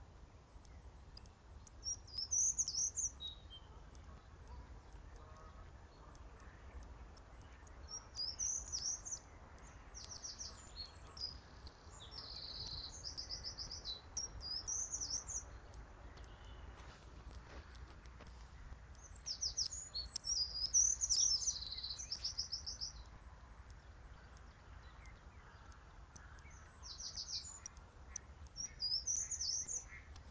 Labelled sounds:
Short-toed Treecreeper (Certhia brachydactyla)
- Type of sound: song